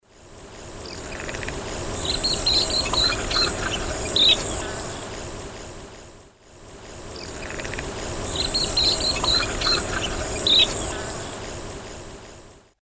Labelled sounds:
Least Sandpiper (Calidris minutilla)
- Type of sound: call, calls
- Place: Manabí: Pedernales, Ecuador
- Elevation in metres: 30